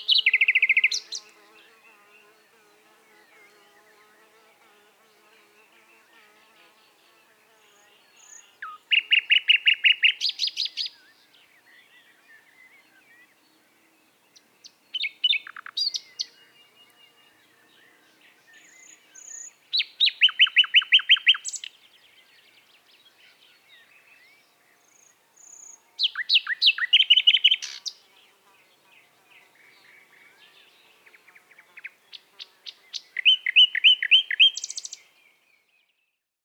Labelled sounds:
Common Nightingale (Luscinia megarhynchos)
- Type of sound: song